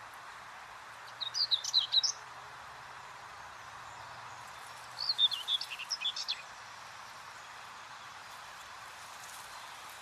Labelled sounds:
Common Whitethroat (Curruca communis)